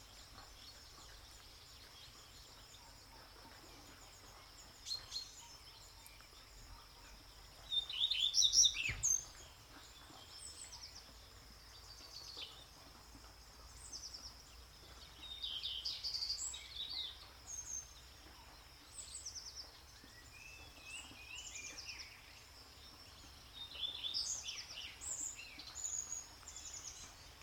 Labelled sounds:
Common Redstart (Phoenicurus phoenicurus)
- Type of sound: song